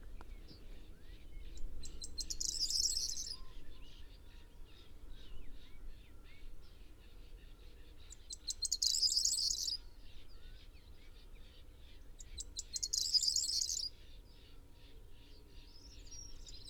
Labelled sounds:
Corn Bunting (Emberiza calandra)
- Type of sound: song
- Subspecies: calandra
- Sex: male
- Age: adult
- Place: Ryedale District (near West Lutton), North Yorkshire, England, United Kingdom
- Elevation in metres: 100
- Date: 2020-04-11 06:50
- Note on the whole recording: Corn bunting song ... dpa 4060s in parabolic to MixPre3 ... not filtered ... background noise